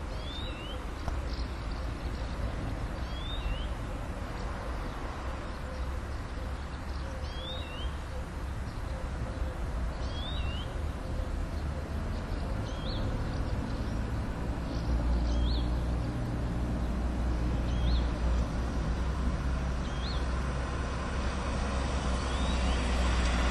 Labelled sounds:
European Greenfinch (Chloris chloris)
- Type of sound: begging call